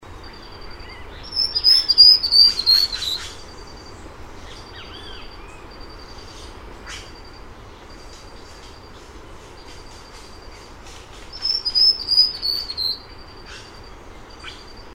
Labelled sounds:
Squamate Antbird (Myrmoderus squamosus)
- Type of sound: song
- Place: 6km north of Perequê, RJ, Brazil
- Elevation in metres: 10
- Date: 2001-09-10 08:58
- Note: Overgrown abandoned banana plantation near humid forest